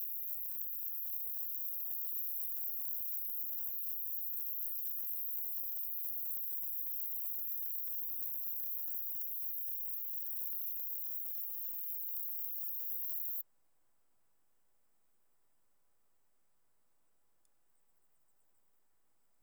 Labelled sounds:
Fat-bellied Saddle Bush-cricket (Pycnogaster jugicola)